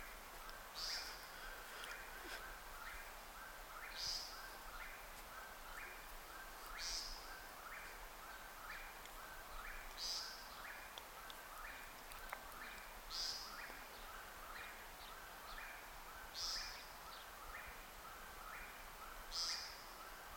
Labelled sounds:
American Woodcock (Scolopax minor)
- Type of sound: call, display
- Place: Ten Mile River Scout Reservation, Narrowsburg, Tusten, New York, United States
- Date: 2016-05-14 4:30
- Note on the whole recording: A nice bout of display flight in early morning. Toward the end the Whip-poor-will sings its last songs and the dawn chorus begins